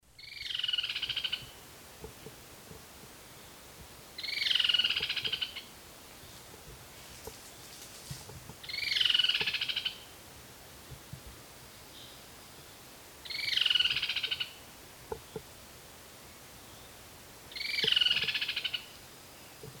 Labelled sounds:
Buff-throated Foliage-gleaner (Automolus ochrolaemus)
- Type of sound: song
- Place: Reserva El Jaguar, Jinotega, Nicaragua
- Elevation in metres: 1300
- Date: 2011-03-31